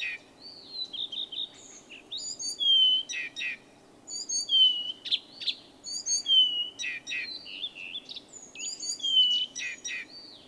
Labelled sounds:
Blyth's Reed Warbler (Acrocephalus dumetorum)